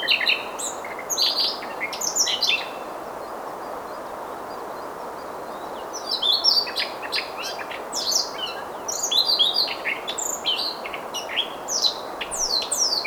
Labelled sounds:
Siberian Rubythroat (Calliope calliope)
- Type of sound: song